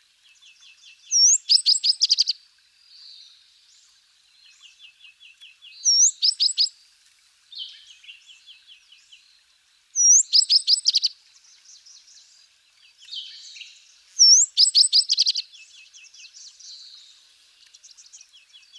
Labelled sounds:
Oaxaca Sparrow (Aimophila notosticta)
- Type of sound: song